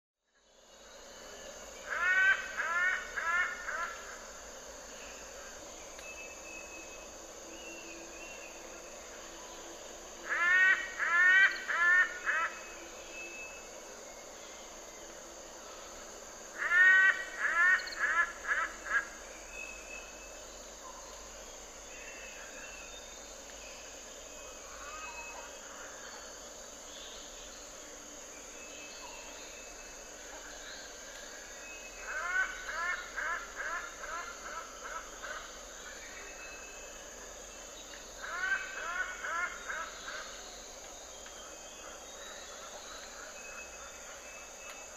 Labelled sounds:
Black-and-white-casqued Hornbill (Bycanistes subcylindricus)
- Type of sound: call
- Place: Mabira forest, Uganda
- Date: 2022-06-13 08:00